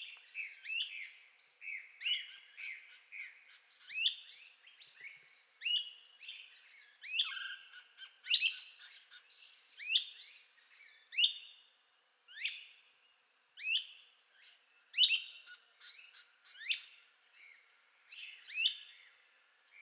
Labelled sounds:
Nutting's Flycatcher (Myiarchus nuttingi)
- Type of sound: dawn song